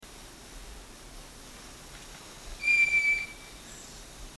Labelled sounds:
Brown-winged Schiffornis (Schiffornis turdina)
- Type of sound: call
- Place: Santa Catarina; Serra do Javi, Brazil
- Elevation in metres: 700
- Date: 2004-02-26
- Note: Previously published on AVoCet as AV10285. Certainty: 100%. ID determined by: seen; entirely olive-brown except for paler area around eye. Response to playback. GPS: Cotinga 24 (2005): 45_54